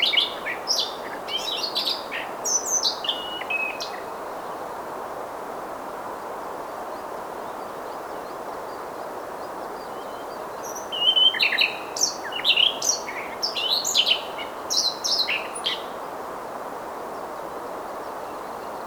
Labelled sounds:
Siberian Rubythroat (Calliope calliope)
- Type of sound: song